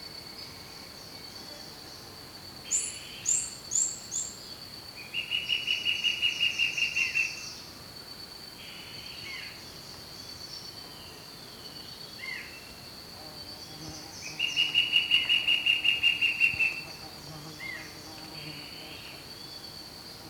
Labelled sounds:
Western Fire-eye (Pyriglena maura)
- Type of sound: song